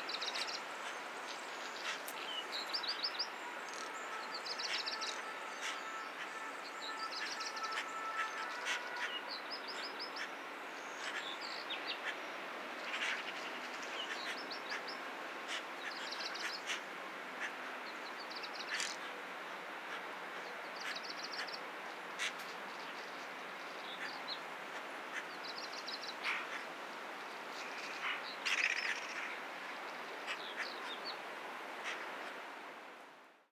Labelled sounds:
Eurasian Magpie (Pica pica)
- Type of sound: call